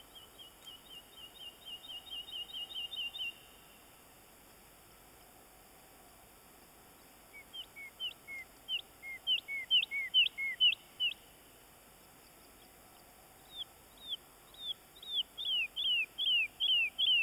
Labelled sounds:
Woodlark (Lullula arborea)
- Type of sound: song
- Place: Hov, Uppsala, Uppsala län, Sweden
- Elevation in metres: 30
- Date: 2020-05-03 02:12